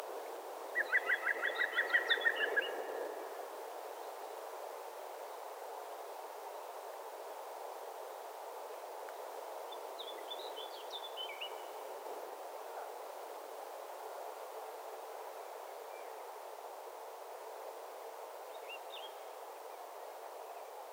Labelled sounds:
European Green Woodpecker (Picus viridis)
- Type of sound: song
- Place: Augsburg, Siebentischwald, near Preßmarsches Gut, Germany
- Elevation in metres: 500
- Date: 2016-04-19 16:00